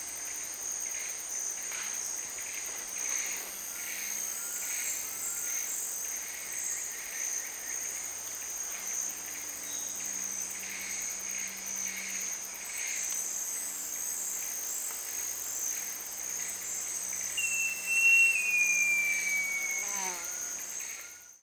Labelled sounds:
Great Jacamar (Jacamerops aureus)
- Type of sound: call